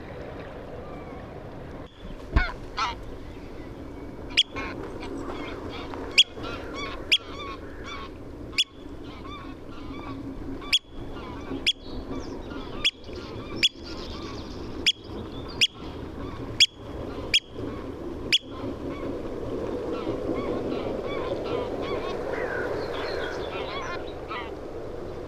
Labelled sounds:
Eurasian Oystercatcher (Haematopus ostralegus)
- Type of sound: flight call
- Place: Elleholm, Ekholmen, Karlshamn Municipality, Blekinge County, Sweden
- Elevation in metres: 0
- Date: 2023-05-25 12:20